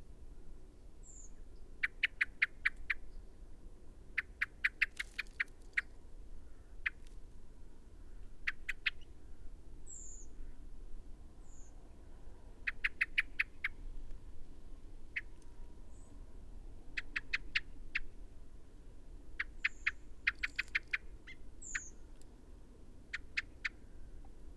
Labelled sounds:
Common Blackbird (Turdus merula)
- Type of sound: call